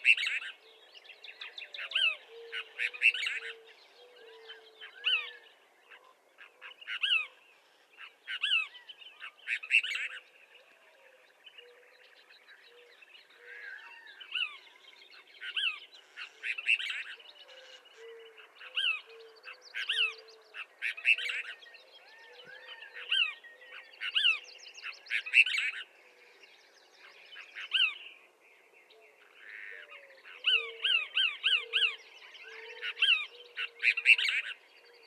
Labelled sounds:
Cassin's Kingbird (Tyrannus vociferans)
- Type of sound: dawn song